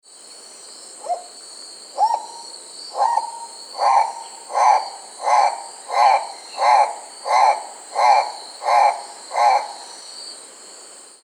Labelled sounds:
Schalow's Turaco (Tauraco schalowi)
- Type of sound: song
- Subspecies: schalowi
- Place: Kasanka National Park, Zambia
- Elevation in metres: 1200
- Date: 2020-03-04